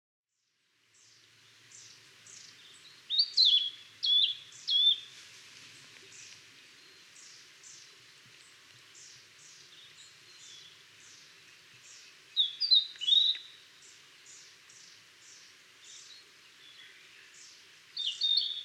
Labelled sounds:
Blue-and-white Flycatcher (Cyanoptila cyanomelana)
- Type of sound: song
- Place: Karuizawa forest, Nagano Prefecture, Japan
- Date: 2015-05-17 18:00